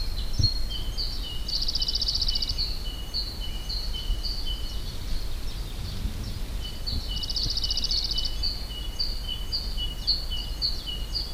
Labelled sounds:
Great Tit (Parus major)